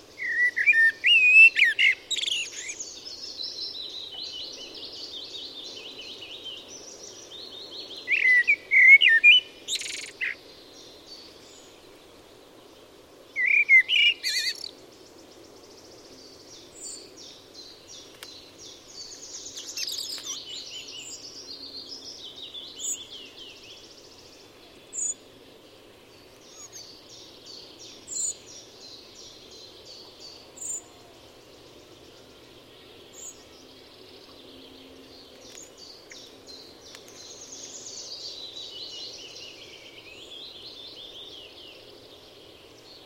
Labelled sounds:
Common Blackbird (Turdus merula)
- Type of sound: song